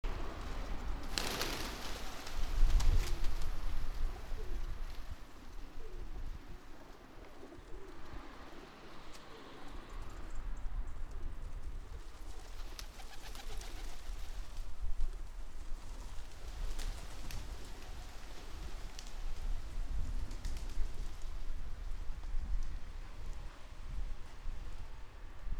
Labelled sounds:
Rock Dove (Columba livia)
- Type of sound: wing beat; cooing
- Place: Fiume Entella, Lavagna (GE), Italy
- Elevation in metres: 10
- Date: 2016-12-25 10:00
- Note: At least 130 individuals of Columba livia var.domestica were flying and cooing around me